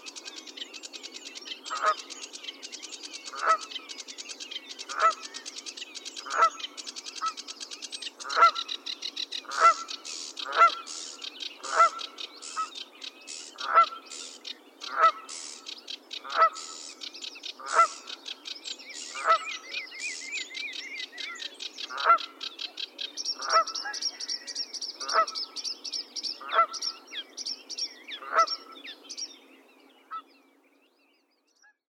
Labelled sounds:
Canada Goose (Branta canadensis)